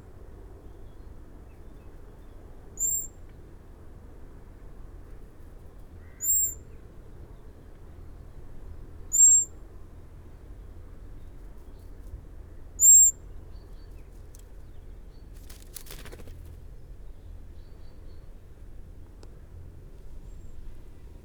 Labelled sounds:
Common Blackbird (Turdus merula)
- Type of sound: call